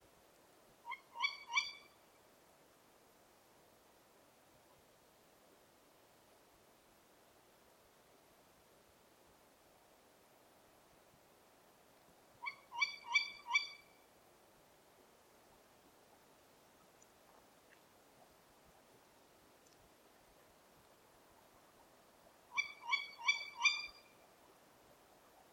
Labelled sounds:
Tawny Owl (Strix aluco)
- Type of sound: call
- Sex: female
- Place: Stolowe Mts. National Park (near Kudowa-Zdrój), Kłodzko County, Lower Silesian Voivodeship, Poland
- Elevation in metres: 700
- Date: 2014-05-19 21:30